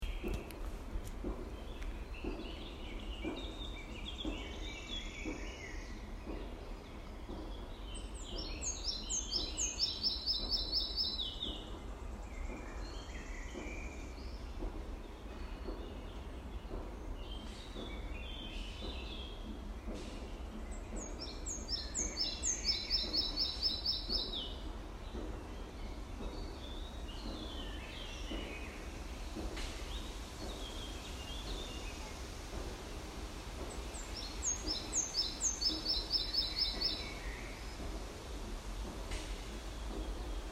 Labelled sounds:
Red-breasted Flycatcher (Ficedula parva)
- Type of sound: song
- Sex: male
- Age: adult
- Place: Stockholm, Stockholm Municipality, Stockholms län, Sweden
- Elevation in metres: 40
- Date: 2020-06-04 15:00